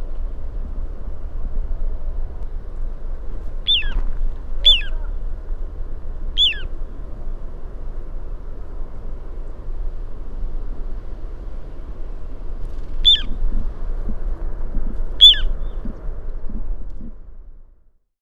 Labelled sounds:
Little Ringed Plover (Charadrius dubius)
- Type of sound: call